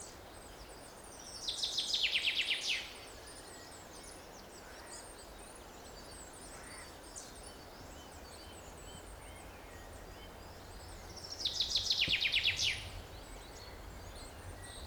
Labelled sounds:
Common Chaffinch (Fringilla coelebs)
- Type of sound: song